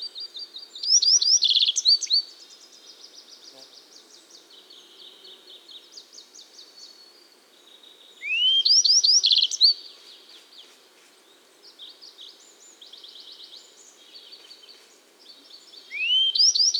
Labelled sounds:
Yellow-browed Bunting (Emberiza chrysophrys)
- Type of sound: song